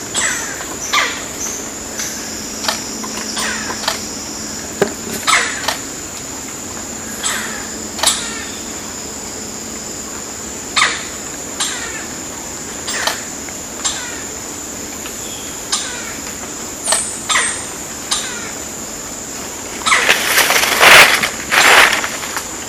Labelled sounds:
Red-necked Woodpecker (Campephilus rubricollis)
- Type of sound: call, drumming
- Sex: female, male
- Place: Sucumbios, Ecuador
- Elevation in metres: 300
- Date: 2019-11-03 08:00